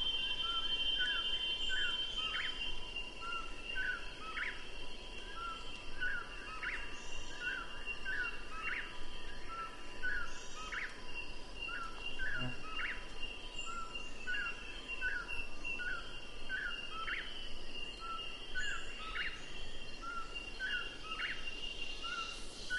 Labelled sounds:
Large-headed Flatbill (Ramphotrigon megacephalum)
- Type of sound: song